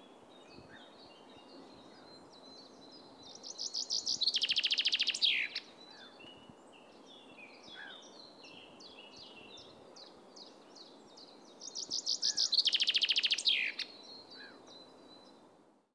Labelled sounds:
Common Chaffinch (Fringilla coelebs)
- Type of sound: song